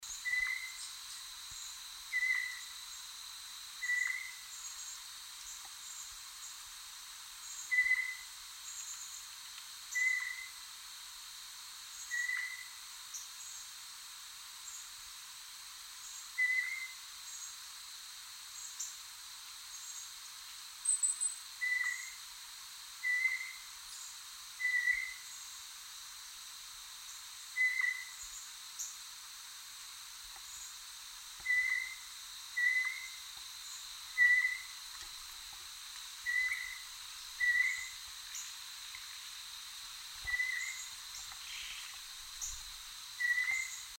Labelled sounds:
Blue Jay (Cyanocitta cristata)
- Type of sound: call
- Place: Stony Creek Metropark, Macomb County, Michigan, United States
- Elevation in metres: 240
- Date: 2015-09-23 09:00